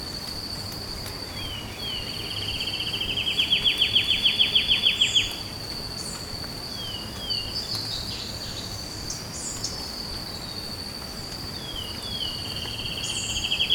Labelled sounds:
Riverbank Warbler (Myiothlypis rivularis)
- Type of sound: song
- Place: PP Urugua-i, Misiones, Argentina
- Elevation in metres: 320
- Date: 2019-04-03 08:30